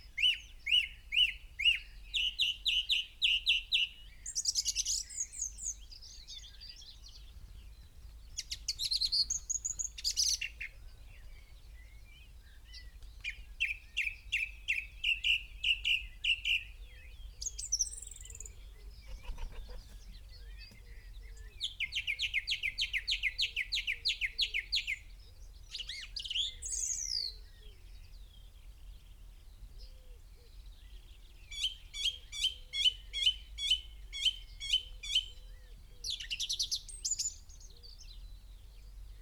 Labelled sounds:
Song Thrush (Turdus philomelos)
- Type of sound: song